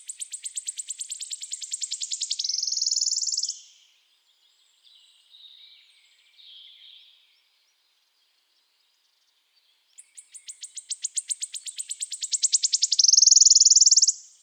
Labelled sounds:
Wood Warbler (Phylloscopus sibilatrix)
- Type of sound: song